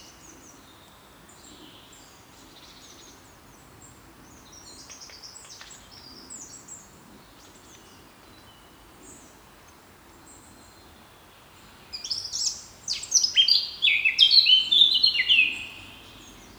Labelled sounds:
Eurasian Blackcap (Sylvia atricapilla)
- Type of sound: song